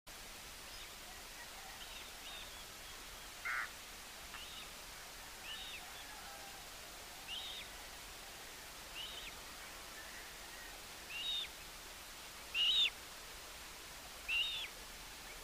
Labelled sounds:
Slender-billed Gull (Chroicocephalus genei)
- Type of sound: begging call, call
- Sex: female, male
- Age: juvenile
- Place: salinas de bonanza, sanlúcar de barrameda, cádiz, andalucía, Spain
- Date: 2016-08-07